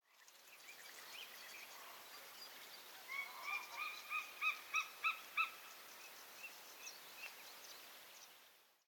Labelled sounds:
White-tailed Eagle (Haliaeetus albicilla)
- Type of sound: flight call
- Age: adult
- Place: Skåraviken, Nyköping Municipality, Södermanlands län, Sweden
- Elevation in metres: 20
- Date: 2022-06-07
- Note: Grabado en un bosquete en zona abierta cerca de una gran laguna